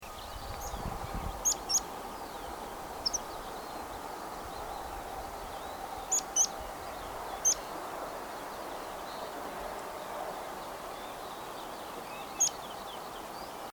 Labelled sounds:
Meadow Pipit (Anthus pratensis)
- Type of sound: call/alarm
- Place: Tuusula, Ristikytö, Finland
- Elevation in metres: 50
- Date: 2011-06-16